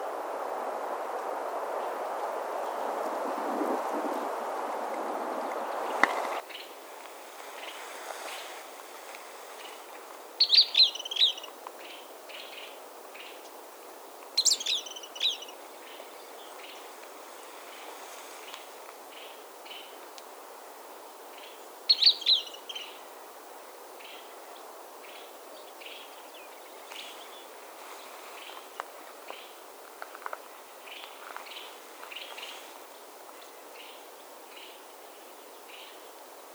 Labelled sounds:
Buff-breasted Flycatcher (Empidonax fulvifrons)